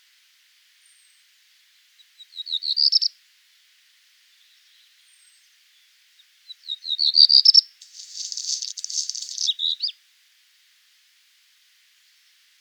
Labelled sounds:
Black Redstart (Phoenicurus ochruros)
- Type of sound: song